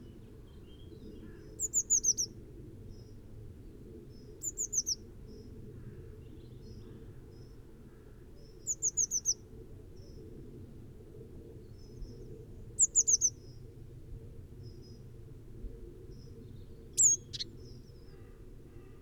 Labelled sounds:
Eurasian Blue Tit (Cyanistes caeruleus)
- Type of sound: call